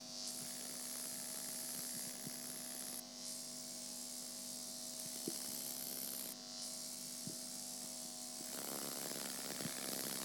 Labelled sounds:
Roesel’s Bush-cricket (Roeseliana roeselii)
- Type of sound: calling song
- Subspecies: roeselii
- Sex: male
- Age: adult
- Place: laboratory breeding at the RWTH Aachen (origin of specimens: Germany), Germany
- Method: studio recording